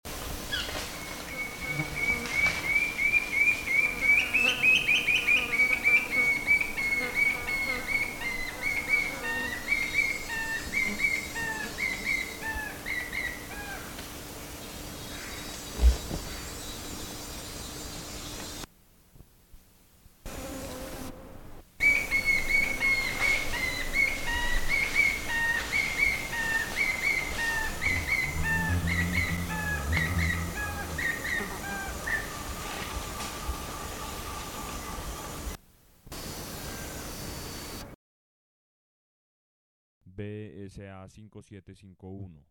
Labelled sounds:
Brown-banded Puffbird (Notharchus ordii)
- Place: PNN Chiribiquete, cunaré- Amú, Colombia
- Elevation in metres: 350
- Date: 2001-01-02